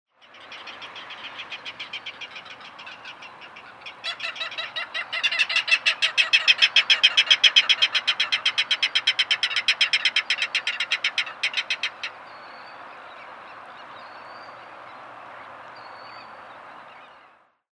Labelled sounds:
Ridgway's Rail (Rallus obsoletus)
- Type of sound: call
- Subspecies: levipes
- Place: Tijuana Slough NWR, trail from south end of 5th street, Imperial Beach, California, United States
- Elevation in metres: 0
- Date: 2015-04-23 07:39